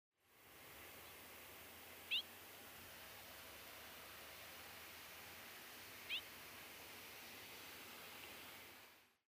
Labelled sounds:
Bobolink (Dolichonyx oryzivorus)
- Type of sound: flight call
- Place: Jetty Park, Port Canaveral, Florida, United States
- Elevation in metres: 0
- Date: 2015-09-10 06:30